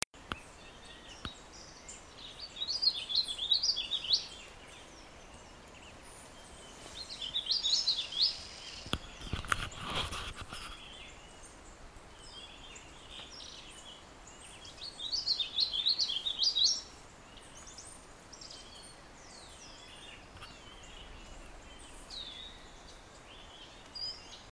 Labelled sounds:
Brown-capped Vireo (Vireo leucophrys)
- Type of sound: song
- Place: Urpuma, Sandillani, PNN Cotapata, La Paz, Bolivia
- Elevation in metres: 1950